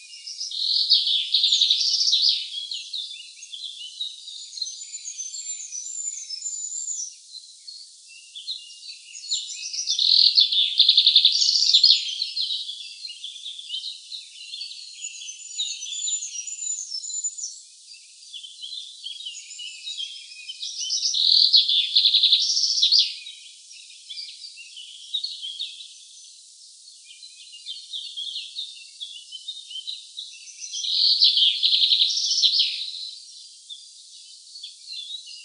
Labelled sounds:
Goldcrest (Regulus regulus)
- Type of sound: song